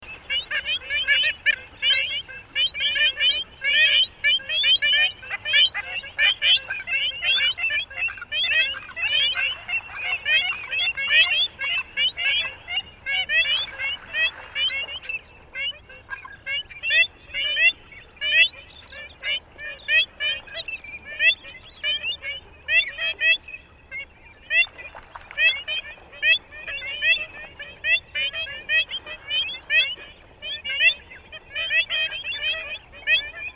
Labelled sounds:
Andean Avocet (Recurvirostra andina)
- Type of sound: call
- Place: Lago Uru Uru, Oruro, Bolivia
- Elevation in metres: 3700
- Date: 2013-08-22 08:15